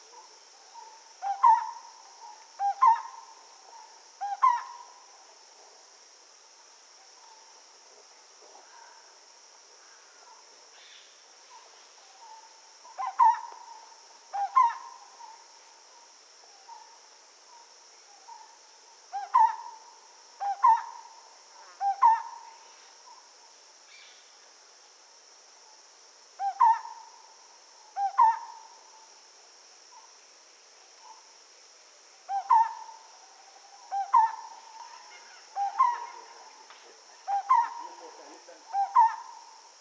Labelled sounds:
Lineated Barbet (Psilopogon lineatus)
- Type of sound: song
- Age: adult
- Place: Kaziranga NP, Golaghat (near Goshanibar), Upper Assam Division, Assam, India
- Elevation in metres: 100
- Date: 2024-02-11 16:00